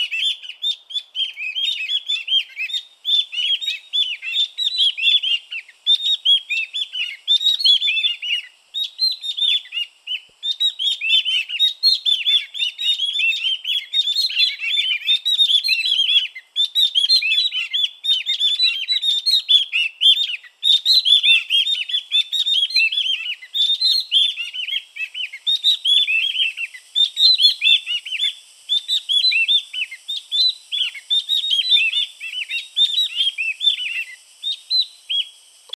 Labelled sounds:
Mountain Wren-Babbler (Gypsophila crassa)
- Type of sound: song